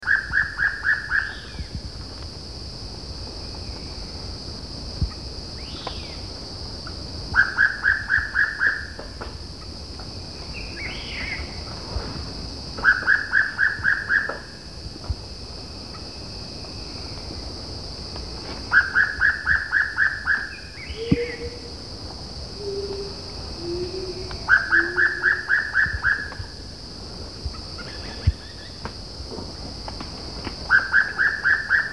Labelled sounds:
Azure-breasted Pitta (Pitta steerii)
- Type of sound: song
- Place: Rajah Sikatuna NP, Bohol, Philippines
- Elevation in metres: 380
- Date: 1999-03-07 07:00